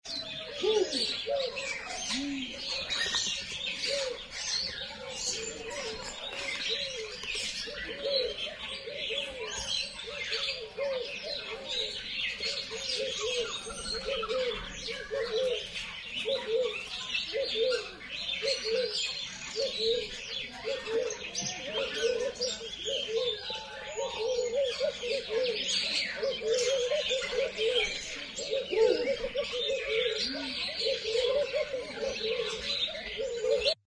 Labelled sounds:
Greyish Eagle-Owl (Bubo cinerascens)
- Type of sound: duet, song
- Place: Lake Langano, Ethiopia
- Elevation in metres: 1590
- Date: 2011-02-17 12:30
- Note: We flushed two birds on the Wabe Shabelle hotel grounds, and these became very active. They ended up sitting in a tree next to our cabin, now and then calling